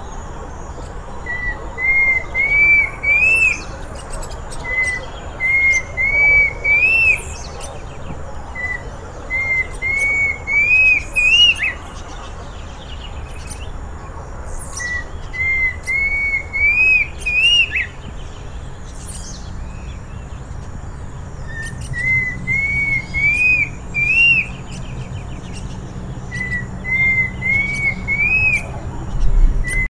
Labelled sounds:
Cinnamon Attila (Attila cinnamomeus)
- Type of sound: song